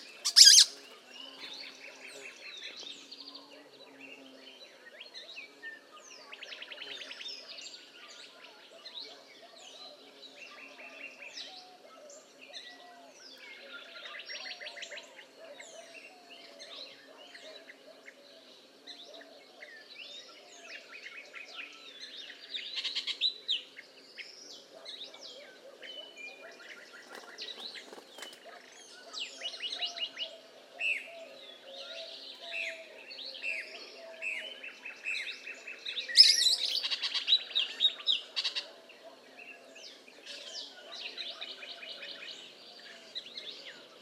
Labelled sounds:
Sulphur-bellied Flycatcher (Myiodynastes luteiventris)